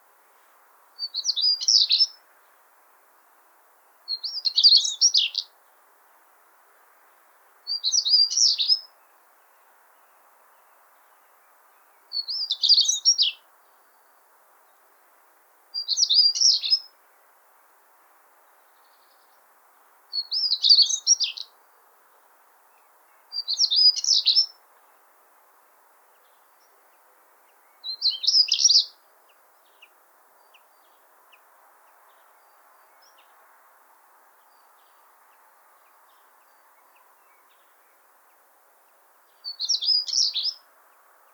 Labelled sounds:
European Stonechat (Saxicola rubicola)